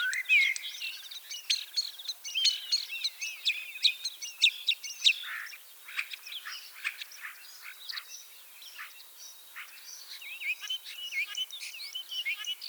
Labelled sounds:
Common Starling (Sturnus vulgaris)